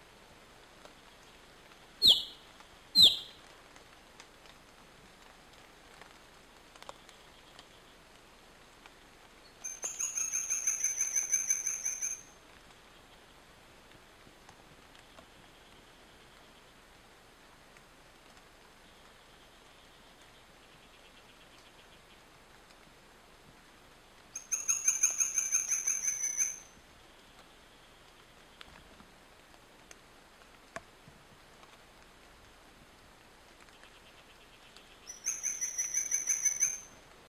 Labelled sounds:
Rufous Scrubbird (Atrichornis rufescens)
- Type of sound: call